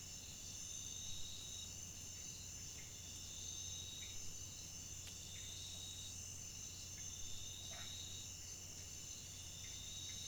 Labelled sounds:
Common Potoo (Nyctibius griseus)
- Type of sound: song